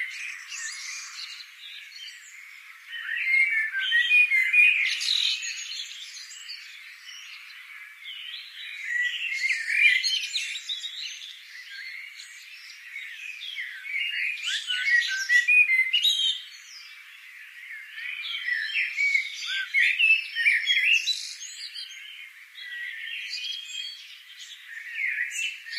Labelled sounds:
Common Blackbird (Turdus merula)
- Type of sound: song